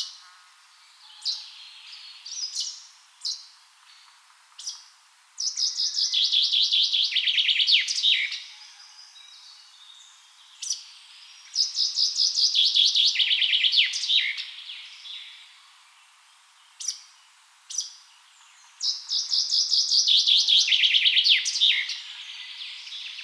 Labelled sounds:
Common Chaffinch (Fringilla coelebs)